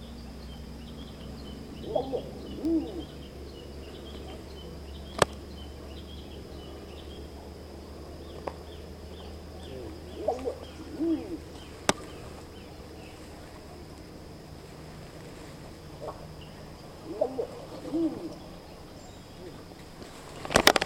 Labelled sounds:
Wompoo Fruit Dove (Ptilinopus magnificus)
- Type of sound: call